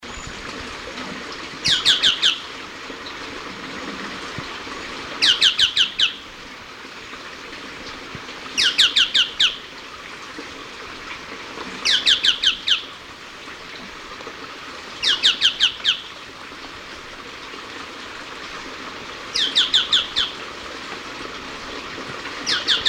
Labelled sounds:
Choco Tapaculo (Scytalopus chocoensis)
- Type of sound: call
- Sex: male
- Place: Esmeraldas: 7 km WNW Lita, Ecuador
- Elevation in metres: 1050
- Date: 1992-08-19